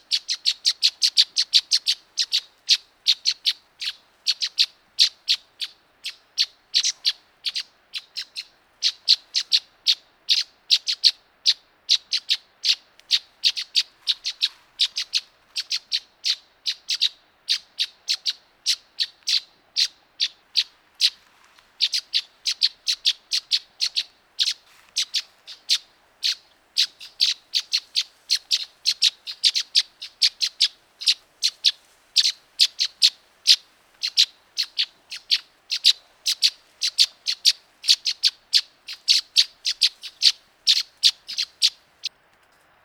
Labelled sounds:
Rufous Wren (Cinnycerthia unirufa)
- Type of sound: call